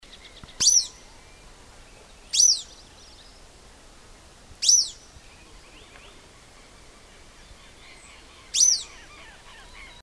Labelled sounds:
Social Flycatcher (Myiozetetes similis)
- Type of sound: song
- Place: Estacao Ecologica de Jatai - Luis Antonio, Sao Paulo State, Brazil
- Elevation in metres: 651